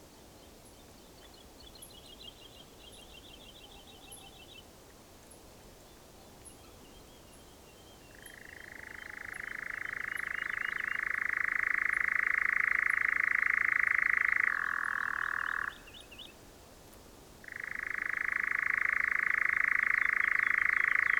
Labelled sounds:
European Nightjar (Caprimulgus europaeus)
- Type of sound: song